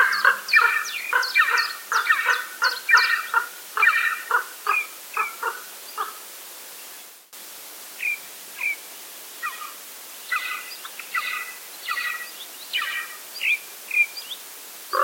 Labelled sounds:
Golden Eagle (Aquila chrysaetos)